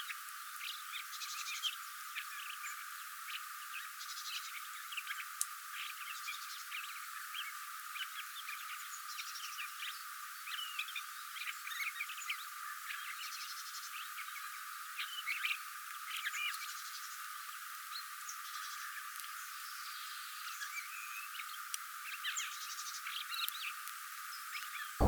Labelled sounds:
Great Tit (Parus major)
- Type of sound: subsong